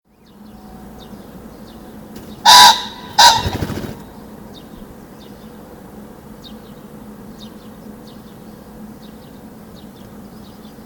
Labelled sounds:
Common Pheasant (Phasianus colchicus)
- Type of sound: song
- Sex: male
- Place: Turku, Southwest Finland, Finland
- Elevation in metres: 20
- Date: 2020-05-01 07:48